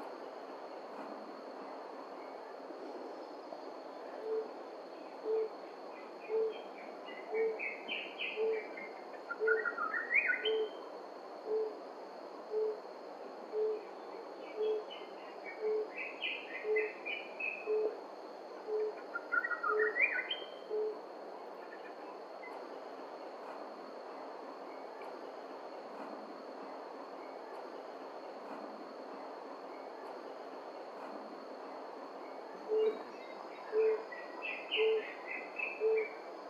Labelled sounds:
Hairy-breasted Barbet (Tricholaema hirsuta)
- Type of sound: song